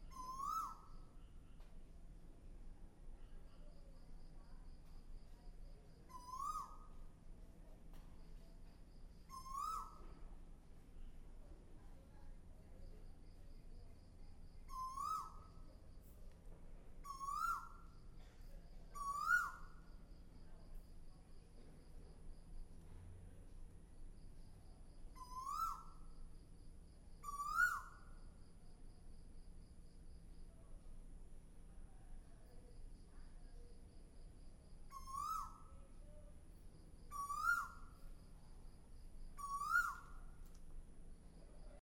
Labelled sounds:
Asian Koel (Eudynamys scolopaceus)